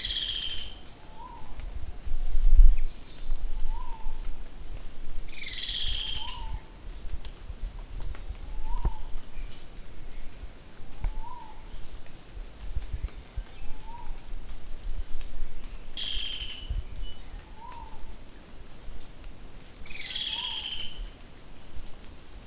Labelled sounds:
Tuxtla Quail-Dove (Zentrygon carrikeri)
- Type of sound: song